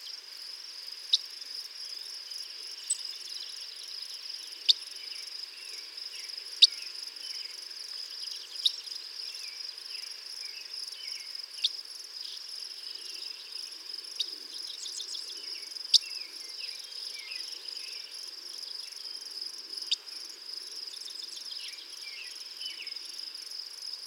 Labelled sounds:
Dickcissel (Spiza americana)